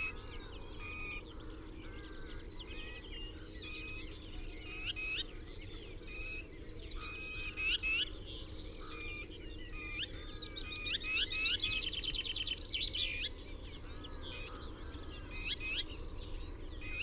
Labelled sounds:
Common Whitethroat (Curruca communis)
- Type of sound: call